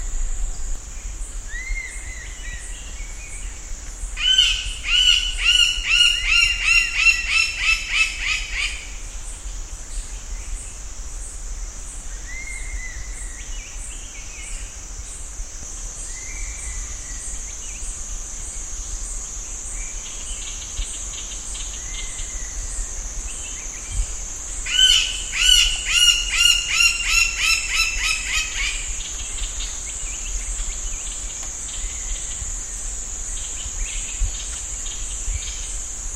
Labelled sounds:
Bay Woodpecker (Blythipicus pyrrhotis)
- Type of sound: call
- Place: KM 16-18, Kaengkrachan NP, Thailand
- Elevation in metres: 380
- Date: 2015-02-06 10:00